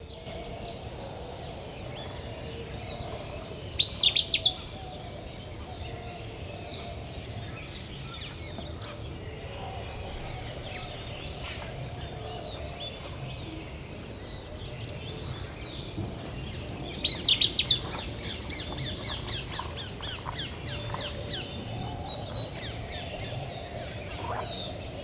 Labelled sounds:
Pale-footed Bush Warbler (Urosphena pallidipes)
- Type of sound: song
- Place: Karwapani-Asarori Fireline, Dehradun, Uttarakhand, India
- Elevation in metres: 600
- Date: 2019-04-14 06:30